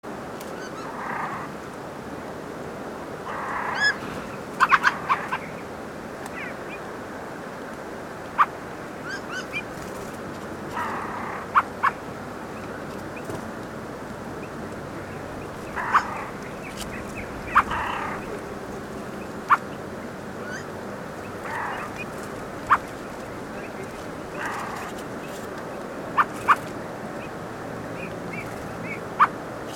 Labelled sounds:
Fieldfare (Turdus pilaris)
- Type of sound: call
- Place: Cheboksary, gorod Cheboksary, Республика Чувашская - Чувашия, Russian Federation
- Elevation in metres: 190
- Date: 2015-02-22 10:00